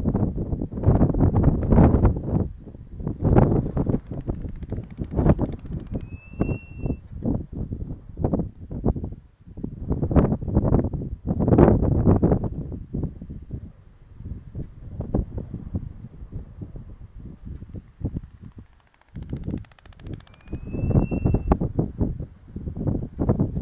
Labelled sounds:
Eastern Clapper Lark (Mirafra fasciolata)
- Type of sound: call, flight call
- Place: Poskraal gravel road, Bloemfontein, Free State, South Africa
- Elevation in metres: 1400
- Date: 2017-12-02 07:00